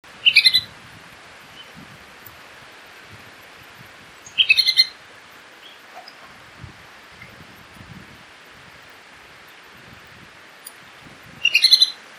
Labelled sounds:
Checkered Woodpecker (Veniliornis mixtus)
- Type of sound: song
- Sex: female
- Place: Leopoldo de Bulhões - Goiás, Brazil
- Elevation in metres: 1000
- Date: 2017-09-16 08:33